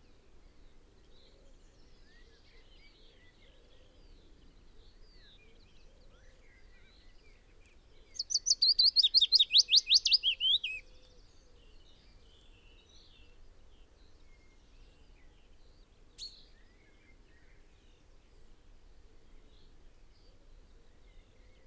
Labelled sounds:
Willow Warbler (Phylloscopus trochilus)
- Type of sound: song